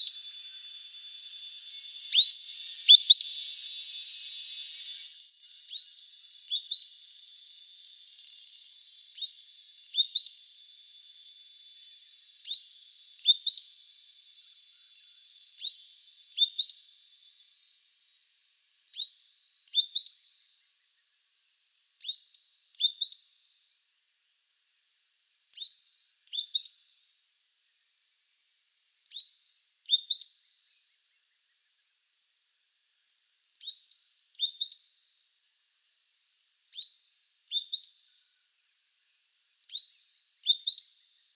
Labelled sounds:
Ochre-cheeked Spinetail (Synallaxis scutata)
- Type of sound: dawn song